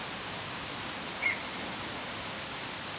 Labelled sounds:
Little Bittern (Ixobrychus minutus)
- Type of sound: flight call, nocturnal flight call
- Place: Parc de Saint-Cloud (near Saint-Cloud), Hauts-de-Seine, Île-de-France, France
- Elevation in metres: 130
- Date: 2019-08-10 00:00